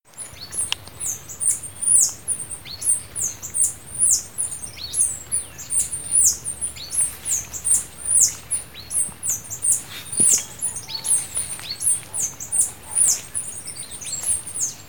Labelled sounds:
Perija Brushfinch (Arremon perijanus)
- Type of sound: song
- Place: Manaure, Cesar, Colombia
- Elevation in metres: 2300
- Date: 2019-11-20 15:48